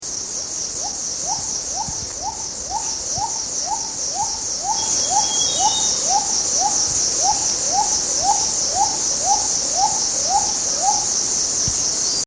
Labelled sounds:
Little Cuckoo-Dove (Macropygia ruficeps)
- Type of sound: song
- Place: Mount Kinabalu, Sabah, Borneo, Malaysia